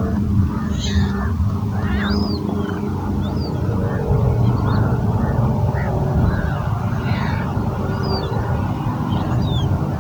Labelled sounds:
Brown-headed Gull (Chroicocephalus brunnicephalus)